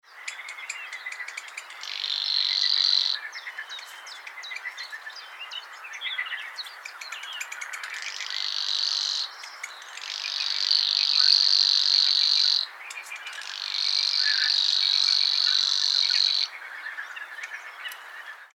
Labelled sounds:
Savi's Warbler (Locustella luscinioides)
- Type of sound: song
- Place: Gentbrugse Meersen (north), Gent, Oost-Vlaanderen, Belgium
- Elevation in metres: 0
- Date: 2019-04-23